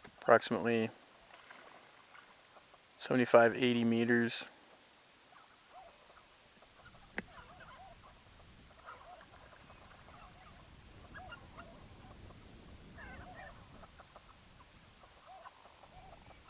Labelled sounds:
Canvasback (Aythya valisineria)
- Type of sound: song